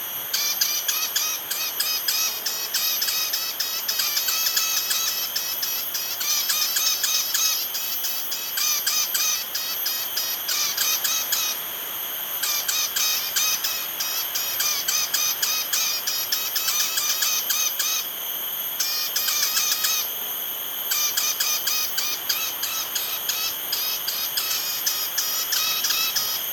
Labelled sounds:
Rufous-tailed Tailorbird (Orthotomus sericeus)
- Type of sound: call